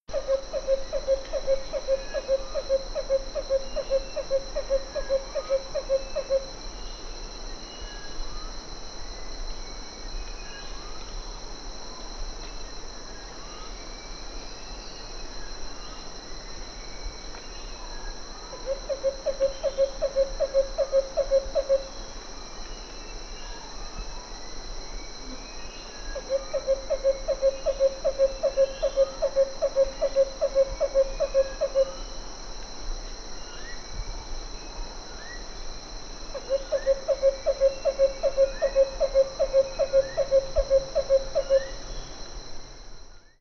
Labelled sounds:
Golden-whiskered Barbet (Psilopogon chrysopogon)
- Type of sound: song
- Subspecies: chrysopsis
- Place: Sarawak; Sri Aman Division, Batang Ai National Park, Lubang Baya field station, Malaysia
- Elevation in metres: 150
- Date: 2017-09-28 08:50
- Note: in canopy of fruiting tree (Ficus sp.) Field Number: SWK2017 JRS 18